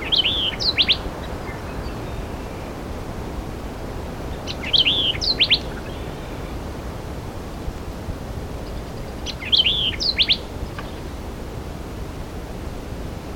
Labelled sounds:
White-eyed Vireo (Vireo griseus)
- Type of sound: song